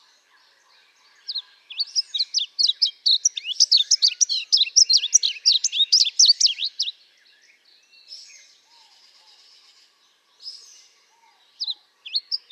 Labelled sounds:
Varied Bunting (Passerina versicolor)
- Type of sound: song